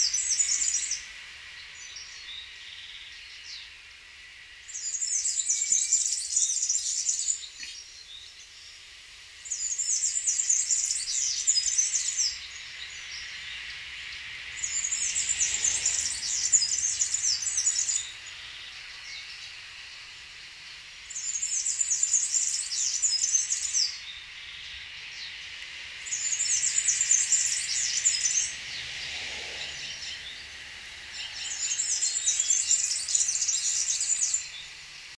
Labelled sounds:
European Serin (Serinus serinus)
- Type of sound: song